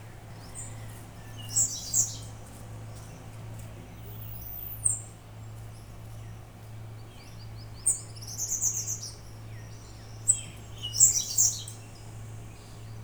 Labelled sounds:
Black-faced Grassquit (Melanospiza bicolor)
- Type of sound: song
- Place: CIEZA UNEFM, Miranda, Falcón, Venezuela
- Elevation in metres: 20
- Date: 2023-11-09 08:30